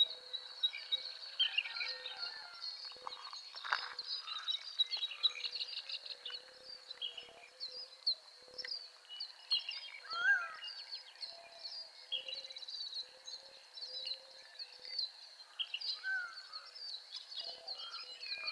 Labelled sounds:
Gambel's Quail (Callipepla gambelii)
- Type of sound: call